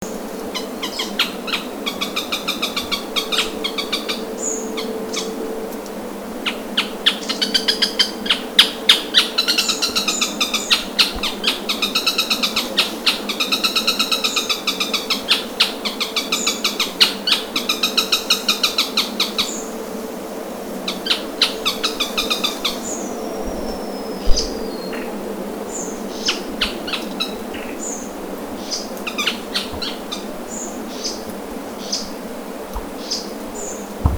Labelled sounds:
Canebrake Groundcreeper (Clibanornis dendrocolaptoides)
- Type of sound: call
- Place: Monte Alegre, Telêmaco Borba, Paraná, Brazil
- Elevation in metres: 850
- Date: 2015-07-17 07:00
- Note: FCF01452 - Fonoteca Casa da Floresta